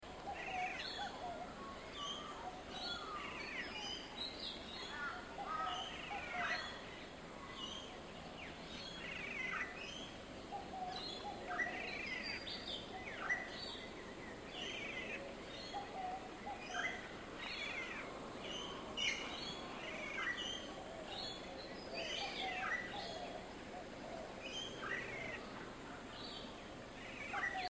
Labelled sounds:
Black-faced Cuckooshrike (Coracina novaehollandiae)
- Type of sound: call
- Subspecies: melanops
- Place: Tweed Heads South, Tweed Shire Council, New South Wales, Australia
- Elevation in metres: 0
- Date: 2016-12-30 08:00
- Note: A bird calling from paperbark trees in a wetland